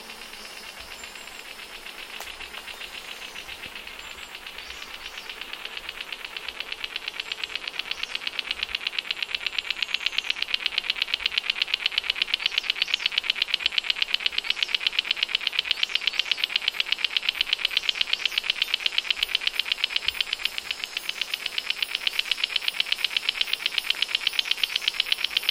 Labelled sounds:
Brown Bush Warbler (Locustella luteoventris)
- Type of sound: song